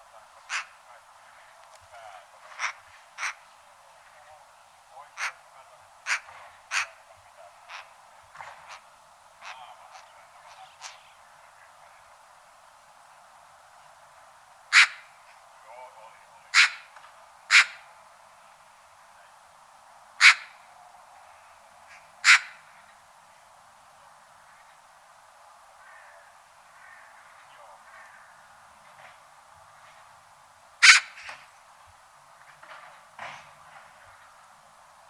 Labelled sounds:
Eurasian Magpie (Pica pica)